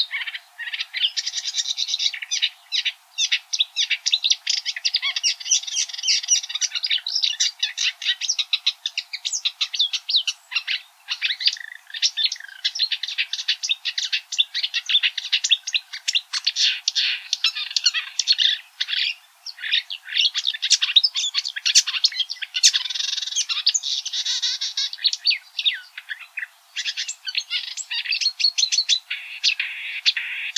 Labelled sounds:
Marsh Warbler (Acrocephalus palustris)
- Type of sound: song